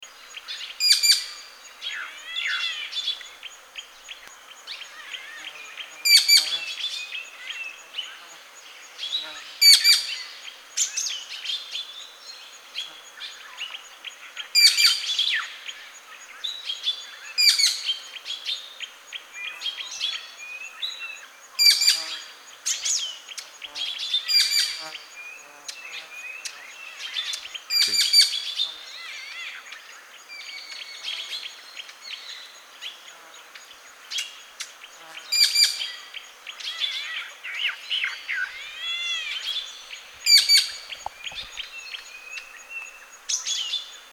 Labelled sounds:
Woodland Kingfisher (Halcyon senegalensis)
- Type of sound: call
- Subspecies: cyanoleuca
- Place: Liwonde NP southern area, Machinga, Southern Region, Malawi
- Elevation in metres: 480
- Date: 2015-12-06 07:33